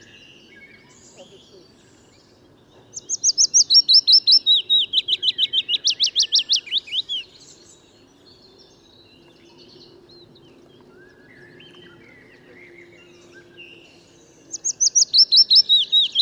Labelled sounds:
Willow Warbler (Phylloscopus trochilus)
- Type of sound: song